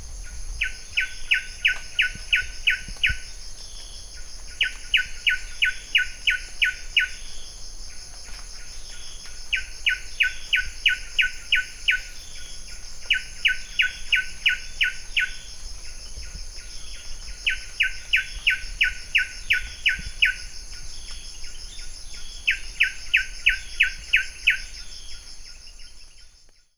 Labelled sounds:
Pin-striped Tit-Babbler (Mixornis gularis)
- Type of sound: song